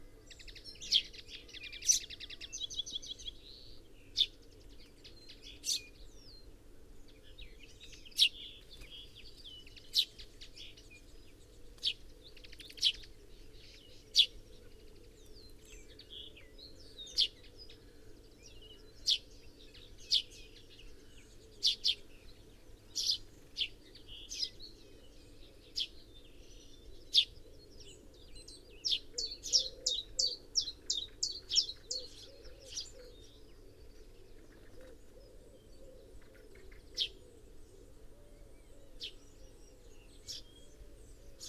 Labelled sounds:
Eurasian Tree Sparrow (Passer montanus)
- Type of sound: call
- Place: Ryedale District (near Helperthorpe), North Yorkshire, England, United Kingdom
- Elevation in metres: 80
- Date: 2017-07-08 04:59